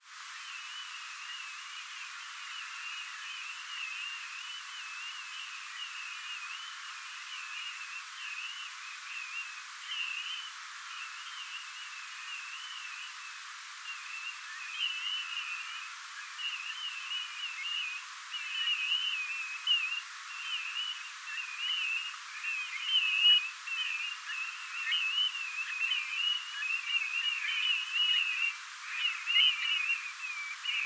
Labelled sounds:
Grey Plover (Pluvialis squatarola)
- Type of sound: nocturnal flight call
- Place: Pinneberg (near Helgoland), Schleswig-Holstein, Germany
- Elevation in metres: 40
- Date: 2023-10-10 01:00